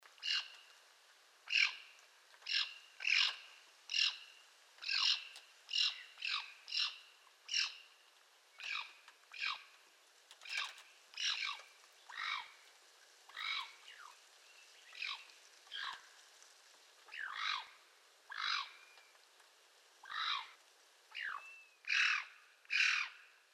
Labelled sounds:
Black-throated Magpie-Jay (Calocitta colliei)
- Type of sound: call
- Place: Rancho Santa Barbara, Sonora, Mexico
- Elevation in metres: 1200
- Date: 2018-05-13 07:30
- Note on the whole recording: at Vallecito